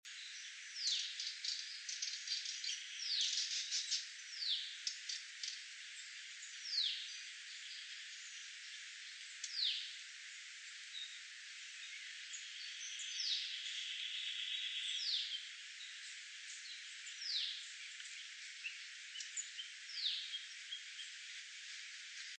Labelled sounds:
Purple-throated Cuckooshrike (Campephaga quiscalina)
- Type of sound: call
- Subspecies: martini
- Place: Mau Forest, Kenya
- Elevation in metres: 2200
- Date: 2011-01-19 16:00